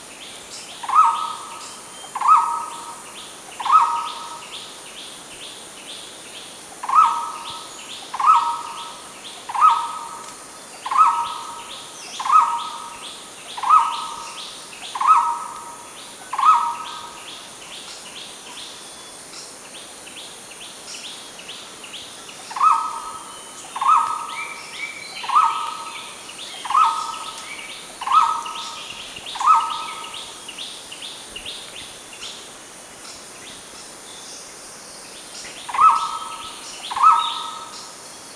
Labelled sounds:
Necklaced Barbet (Psilopogon auricularis)
- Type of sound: song
- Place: Đạ M'Rong, Đam Rông, Lâm Đồng, Vietnam
- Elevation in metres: 1650
- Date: 2018-03-30 07:50